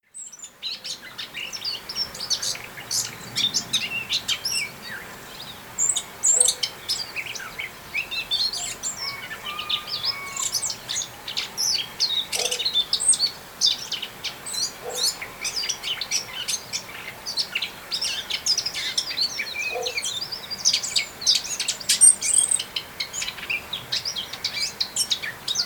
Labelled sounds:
Eurasian Blackcap (Sylvia atricapilla)
- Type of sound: song, subsong
- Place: Sant'Egidio alla Vibrata, TE, Italy
- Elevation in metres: 240
- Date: 2017-02-26 08:00